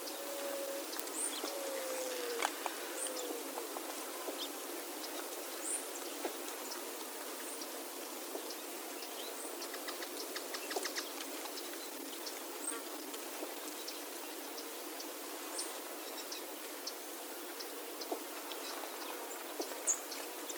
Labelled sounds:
Lesser Roadrunner (Geococcyx velox)